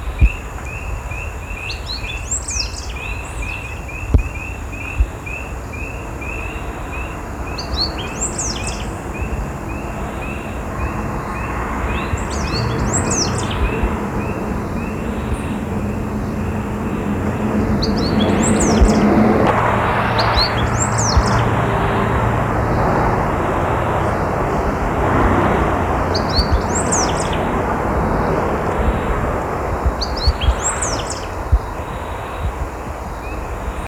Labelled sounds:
Plumbeous Euphonia (Euphonia plumbea)